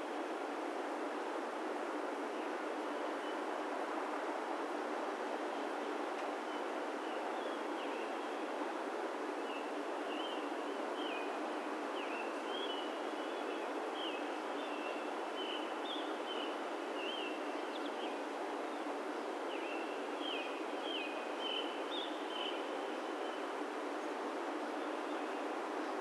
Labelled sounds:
Austral Thrush (Turdus falcklandii)